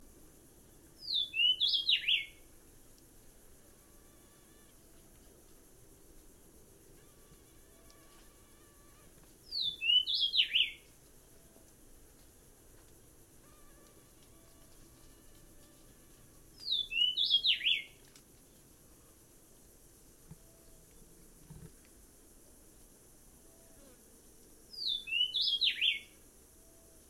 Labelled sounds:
Spot-breasted Wren (Pheugopedius maculipectus)
- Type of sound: song
- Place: Ixhuatlan del Sureste, Veracruz, Mexico
- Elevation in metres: 30
- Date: 2016-06-02 10:30